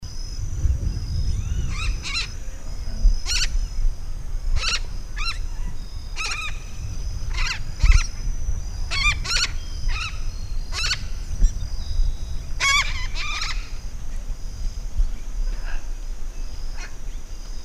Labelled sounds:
Red-bellied Macaw (Orthopsittaca manilatus)
- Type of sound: flight call
- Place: Pousada Rio Azul, PA, Brazil
- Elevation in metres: 240
- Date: 2007-10-09 06:30
- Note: trip report